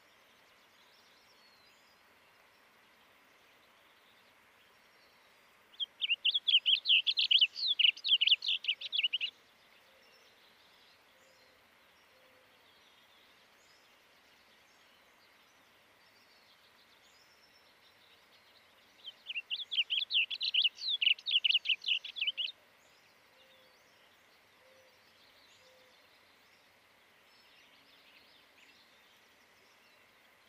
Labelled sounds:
Blue Grosbeak (Passerina caerulea)